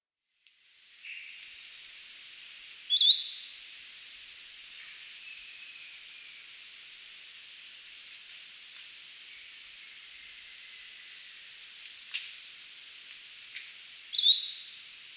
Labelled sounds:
Forest Elaenia (Myiopagis gaimardii)
- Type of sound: call
- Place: Pantiacolla Lodge, Madre de Dios, Peru
- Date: 2009-07-27 08:30
- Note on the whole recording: ID certainty 100%. (Archiv. tape 545 side A track 46 seq. A)